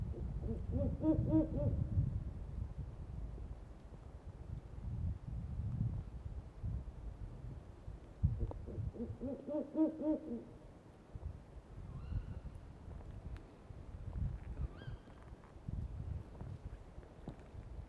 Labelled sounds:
Ural Owl (Strix uralensis)
- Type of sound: call, song
- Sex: female, male
- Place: Veryn, Mykolaivs'kyi district, L'vivs'ka oblast, Ukraine
- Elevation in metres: 360
- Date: 2023-04-21 21:00